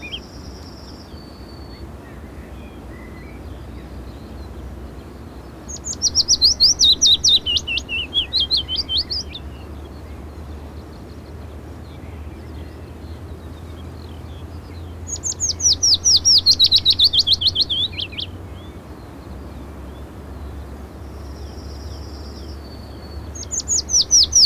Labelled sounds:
Willow Warbler (Phylloscopus trochilus)
- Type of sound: song